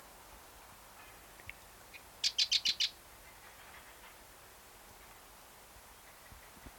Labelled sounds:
Sardinian Warbler (Curruca melanocephala)
- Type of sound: call
- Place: Arrondissement de Calvi (near Corbara), Haute-Corse, Corsica, France
- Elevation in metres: 20
- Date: 2022-10-05 11:50